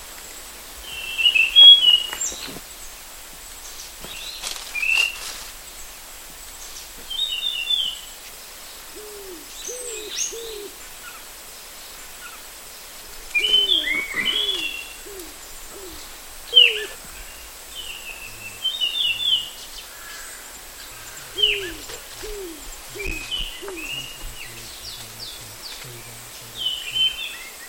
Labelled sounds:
Orange-sided Thrush (Geokichla peronii)
- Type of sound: song
- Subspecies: audacis
- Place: Wetar Island, Indonesia
- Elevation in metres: 190
- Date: 2014-10-11 16:30